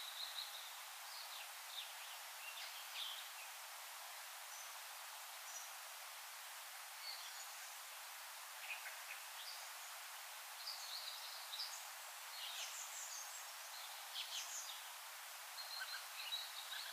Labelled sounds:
Song Thrush (Turdus philomelos)